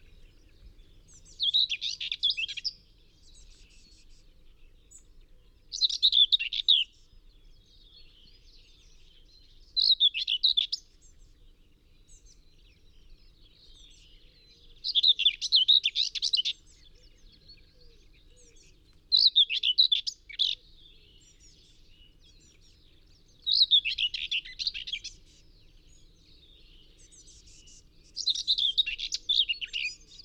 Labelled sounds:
Common Whitethroat (Curruca communis)
- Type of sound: song